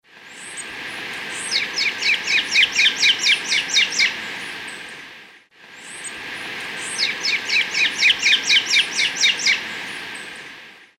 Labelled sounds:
Great Thrush (Turdus fuscater)
- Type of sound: call
- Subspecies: gigantodes
- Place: Azuay: upper Gualaceo-Limón road, Ecuador
- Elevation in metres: 2900